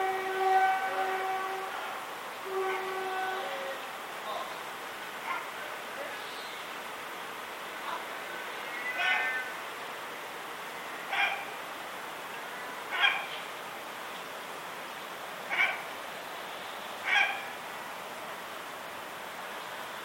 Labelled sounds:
Great Black-backed Gull (Larus marinus)
- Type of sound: call